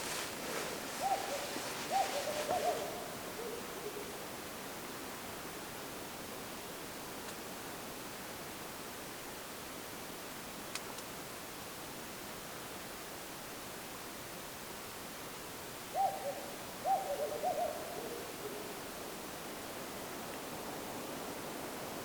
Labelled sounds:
African Wood Owl (Strix woodfordii)
- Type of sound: song
- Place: Dibililo camp, Mafwemiro forest, Mpwapwa, Dodoma Region, Tanzania
- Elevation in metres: 1972
- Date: 2019-06-10 06:07